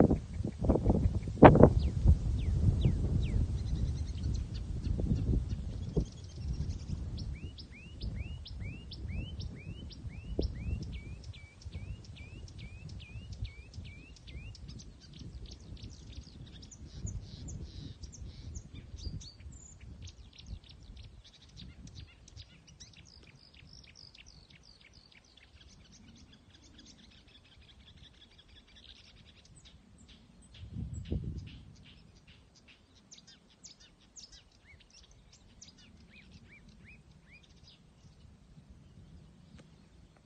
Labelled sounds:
Marsh Warbler (Acrocephalus palustris)
- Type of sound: song